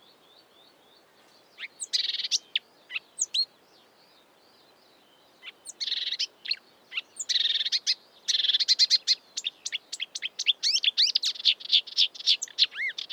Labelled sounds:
Marsh Warbler (Acrocephalus palustris)